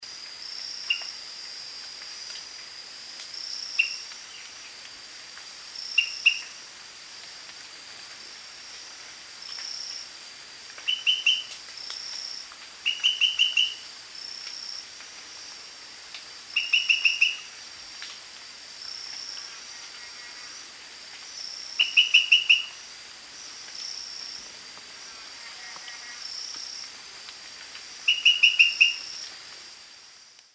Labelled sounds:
Pelzeln's Tody-Tyrant (Hemitriccus inornatus)
- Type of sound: call
- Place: Manaus. BR174 km 45, Brazil
- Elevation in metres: 75
- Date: 2001-07-09 06:45
- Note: Campina. Single bird, 4-5 m up